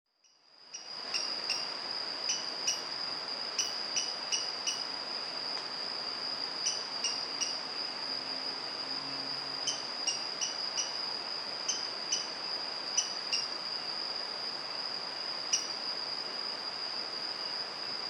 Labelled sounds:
Scale-crested Pygmy Tyrant (Lophotriccus pileatus)
- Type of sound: song
- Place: Samaná, Caldas, Colombia
- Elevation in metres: 1700
- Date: 2020-05-09 07:30